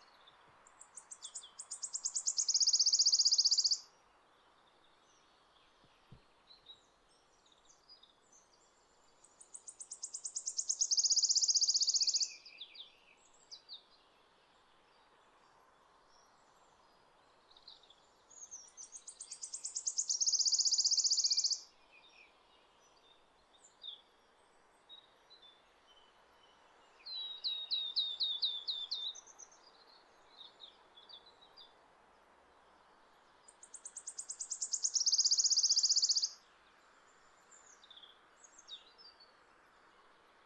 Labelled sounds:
Wood Warbler (Phylloscopus sibilatrix)
- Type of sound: song